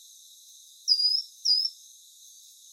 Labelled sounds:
Mishana Tyrannulet (Zimmerius villarejoi)
- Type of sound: song
- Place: Quebrada Upaquihua, San Martin dept., Peru
- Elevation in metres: 260
- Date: 2015-07-27 08:30